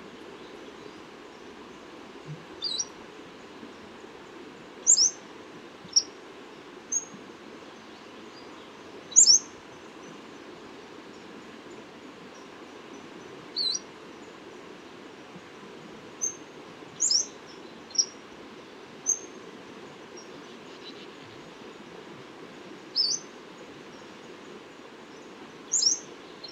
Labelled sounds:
Pacific-slope Flycatcher (Empidonax difficilis)
- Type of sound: song